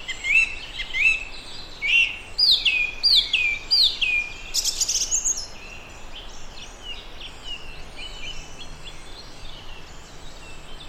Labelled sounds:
Song Thrush (Turdus philomelos)
- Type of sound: song